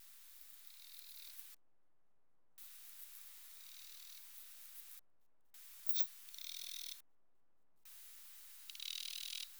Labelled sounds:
Lusitanian Pygmy Wart-biter (Ctenodecticus lusitanicus)
- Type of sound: calling song
- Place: Guarda, Serra da Estrela, Nave de San Antonio, 2012-08-08 loc.2, Portugal
- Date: 2012-08-10 02:42